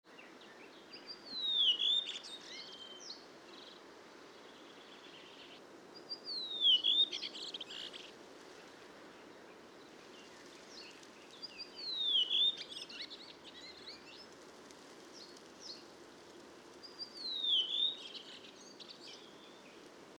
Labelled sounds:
Redwing (Turdus iliacus)
- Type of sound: song
- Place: Tysjöarna, Östersund Jämtland, Sweden
- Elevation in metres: 320
- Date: 2011-06-22 15:00